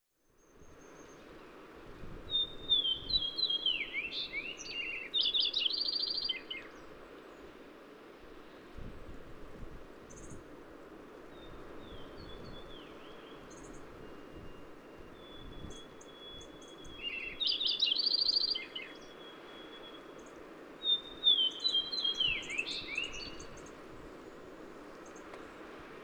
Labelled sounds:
Lincoln's Sparrow (Melospiza lincolnii)
- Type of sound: song
- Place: Terra Nova (Village), Newfoundland and Labrador, Canada
- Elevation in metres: 100
- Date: 2010-06-18 10:39
- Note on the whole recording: Bird singing on breeding grounds